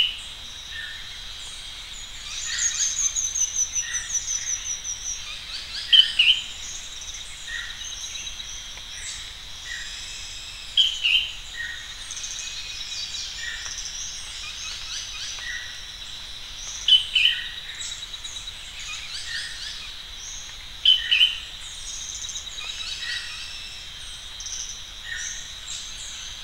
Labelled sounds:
Ferruginous Antbird (Drymophila ferruginea)
- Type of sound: song